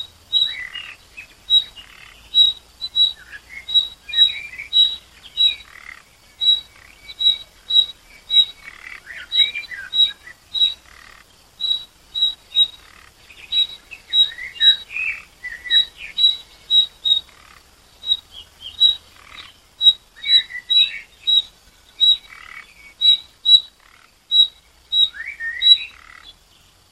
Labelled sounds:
Common Nightingale (Luscinia megarhynchos)
- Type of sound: call